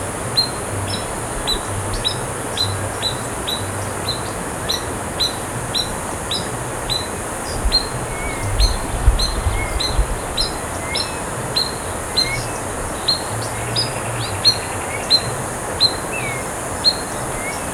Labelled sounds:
Spotted Sandpiper (Actitis macularius)
- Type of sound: alarm call
- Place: Puente Carrizal, Tepoca, Yécora Municipio, Sonora, Mexico
- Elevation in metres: 550
- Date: 2022-08-08 11:00